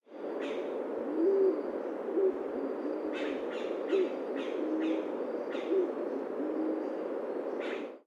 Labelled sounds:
Scaled Pigeon (Patagioenas speciosa)
- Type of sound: ID certainty 100%. (Archiv. tape 526 side A track 3 seq. A)